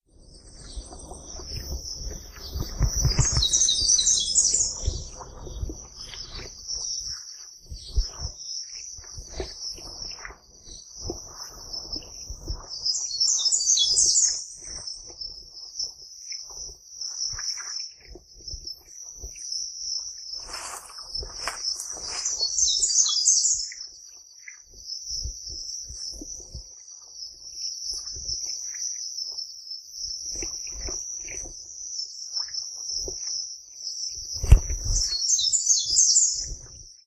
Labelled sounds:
Black-crowned White-eye (Zosterops atrifrons)
- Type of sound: song
- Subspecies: atrifrons
- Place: Palolo, Sulawesi Tengah, Indonesia
- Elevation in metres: 600
- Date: 2012-06-21 18:30